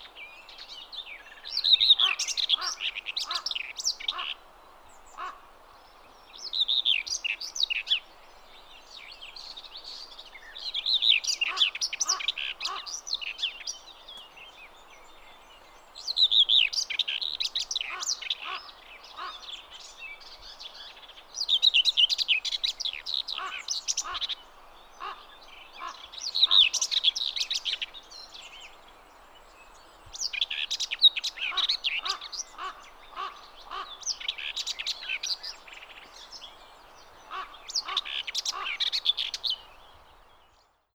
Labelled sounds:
Common Whitethroat (Curruca communis)
- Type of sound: song